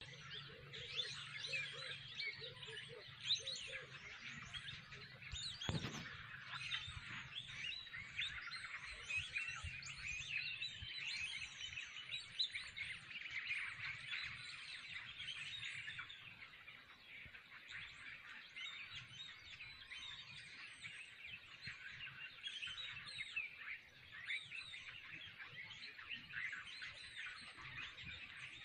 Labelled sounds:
Wattled Starling (Creatophora cinerea)
- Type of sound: call, song
- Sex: male
- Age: adult
- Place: Mandegee farm, oloitoktok, Kenya
- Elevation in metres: 1500
- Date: 2020-02-03 9:21
- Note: several birds in breeding plumage